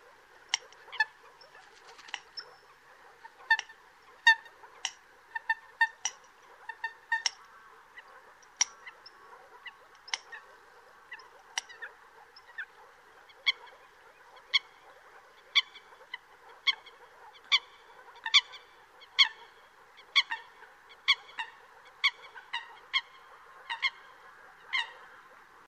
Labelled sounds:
Eurasian Coot (Fulica atra)
- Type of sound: call